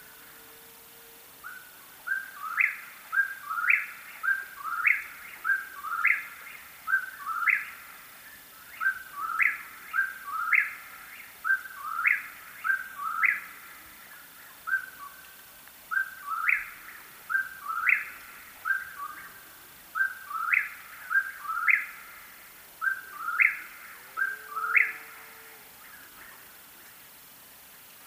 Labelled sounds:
Eastern Whip-poor-will (Antrostomus vociferus)